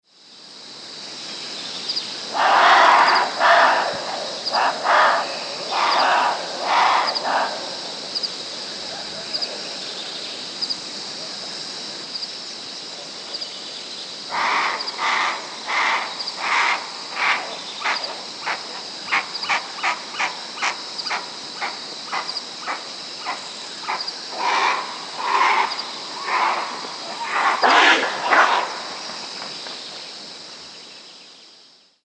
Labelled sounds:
Yungas Guan (Penelope bridgesi)
- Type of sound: song
- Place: Acambuco, Tartagal, Salta, Argentina
- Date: 2005-03-24